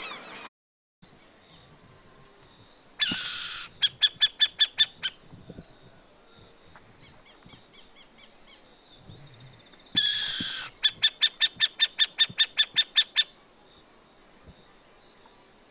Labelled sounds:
Burrowing Owl (Athene cunicularia)